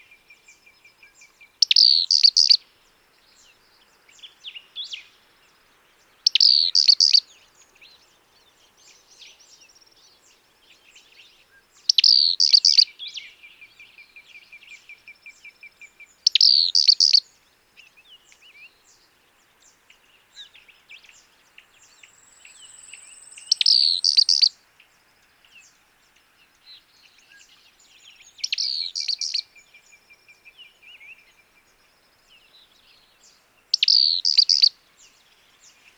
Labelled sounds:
Yellow-billed Tit-Tyrant (Anairetes flavirostris)
- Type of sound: dawn song